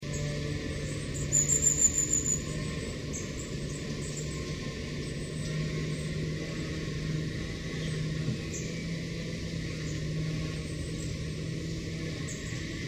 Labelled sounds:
Long-tailed Tit (Aegithalos caudatus)
- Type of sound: call
- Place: Genoa (near Genova), Città Metropolitana di Genova, Liguria, Italy
- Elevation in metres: 110
- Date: 2022-10-31 11:30